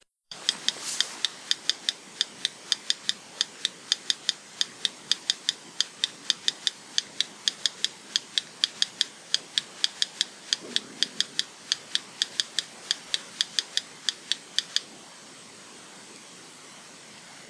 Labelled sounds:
Yellow Rail (Coturnicops noveboracensis)
- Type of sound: call
- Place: Klamath Marsh National Wildlife Refuge, Oregon, United States
- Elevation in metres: 1400
- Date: 2013-06-26 01:00
- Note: Recorded during a study of the species in Klamath Marsh. Playback used in conjunction with tapping two rocks together to simulate the species' "clicking" call. This individual was not seen, but others were and some were captured, banded, fitted with radio transmitters, and released. Recording made with an iPhone 4 and edited (noise removal, amplified) using Audacity 2.0.3